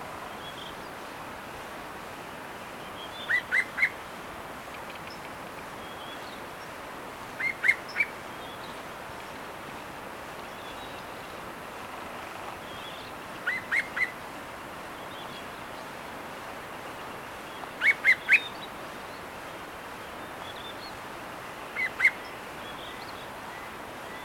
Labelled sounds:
Blackish Tapaculo (Scytalopus latrans)
- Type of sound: call